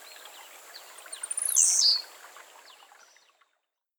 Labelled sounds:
Blue-black Grassquit (Volatinia jacarina)
- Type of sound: song
- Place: Reserva Natural Palmarí, Rio Javarí, AM, Brazil
- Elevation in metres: 80
- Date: 2018-09-23 17:00